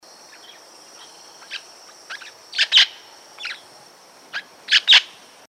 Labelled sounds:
Scaly-headed Parrot (Pionus maximiliani)
- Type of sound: flight call
- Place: Rio Paraíba do Sul, Jacareí, São Paulo, Brazil
- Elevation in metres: 560
- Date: 2007-05-18 10:54
- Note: DCB 580-3d